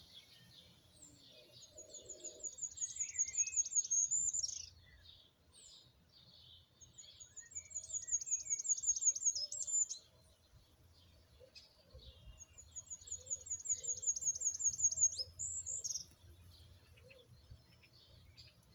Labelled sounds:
Goldcrest (Regulus regulus)
- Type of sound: song